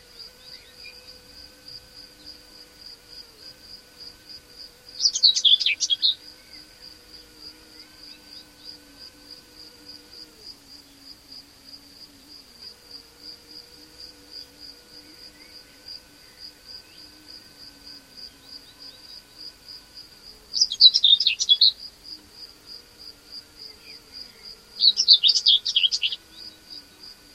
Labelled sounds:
Common Whitethroat (Curruca communis)
- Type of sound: song